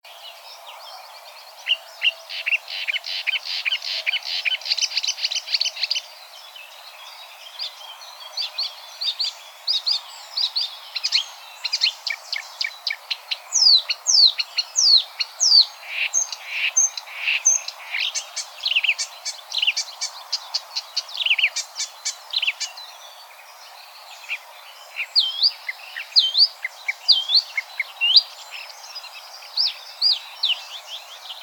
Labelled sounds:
Marsh Warbler (Acrocephalus palustris)
- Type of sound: song
- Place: Geel, Antwerpen, Vlaanderen, Belgium
- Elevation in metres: 20
- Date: 2018-05-18 08:30